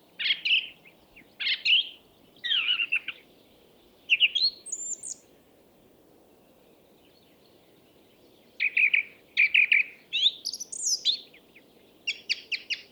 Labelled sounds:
Song Thrush (Turdus philomelos)
- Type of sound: song